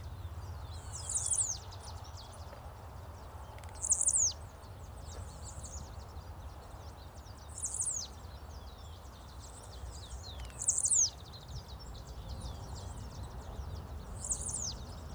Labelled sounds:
Blue-black Grassquit (Volatinia jacarina)
- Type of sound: song
- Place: San Miguel de Azapa, XV Region, Chile
- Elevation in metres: 260
- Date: 2015-10-29 10:00